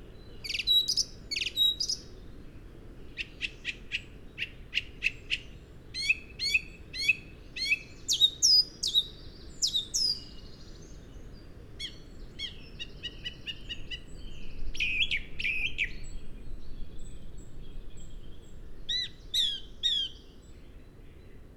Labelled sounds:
Song Thrush (Turdus philomelos)
- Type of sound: song